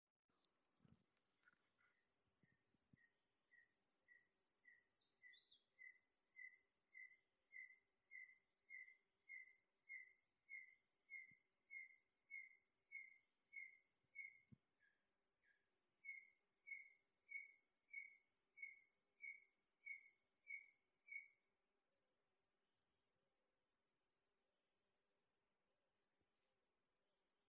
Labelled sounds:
Siamese Partridge (Arborophila diversa)
- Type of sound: song
- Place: Khao Soi Dao Tai, Khao Soi Dao Wildlife Sanctuary, Tambon Thap Sai, Amphoe Pong Nam Ron, Chang Wat Chanthaburi, Thailand
- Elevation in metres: 1500
- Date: 2005-01-10 07:00